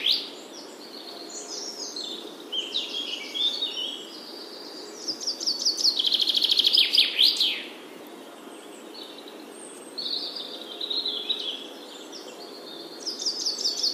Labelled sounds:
Common Chaffinch (Fringilla coelebs)
- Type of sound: song